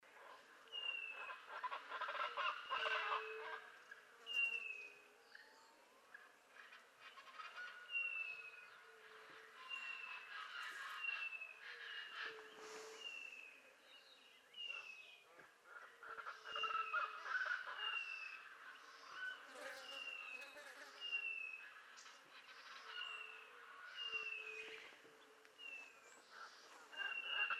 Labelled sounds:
Rufous-backed Thrush (Turdus rufopalliatus)
- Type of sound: call
- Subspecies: rufopalliatus
- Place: Cañón Cieneguilla, Alamos, Sonora, MX, Mexico
- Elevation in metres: 400
- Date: 2018-05-14 07:20